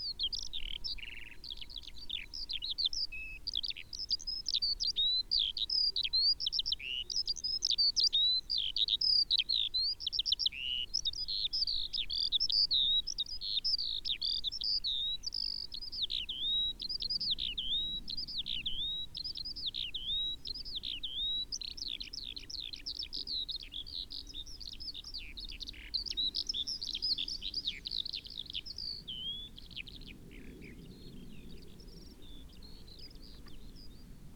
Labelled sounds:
Eurasian Skylark (Alauda arvensis)
- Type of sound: song